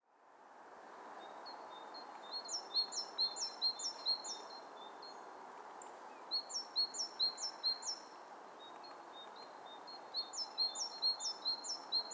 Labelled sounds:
Great Tit (Parus major)
- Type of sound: song
- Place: Gemeinde Thüringen (near Thüringen), Bludenz District, Vorarlberg, Austria
- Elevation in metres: 550
- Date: 2022-02-26 08:50